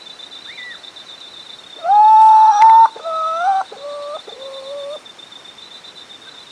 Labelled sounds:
Common Potoo (Nyctibius griseus)
- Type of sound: song
- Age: adult
- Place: Goiânia, Goiás, Fazenda Lageado, Brazil
- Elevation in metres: 900
- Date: 2022-07-01 6:13